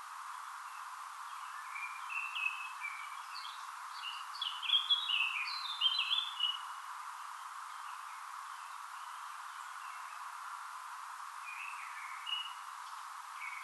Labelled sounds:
Eurasian Blackcap (Sylvia atricapilla)
- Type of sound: song